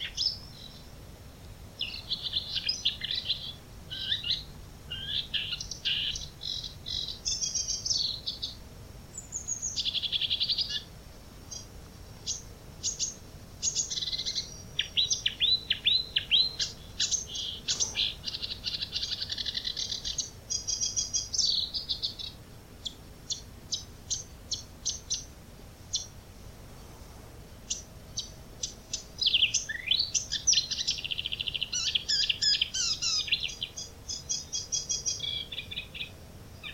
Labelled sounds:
Marsh Warbler (Acrocephalus palustris)
- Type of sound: song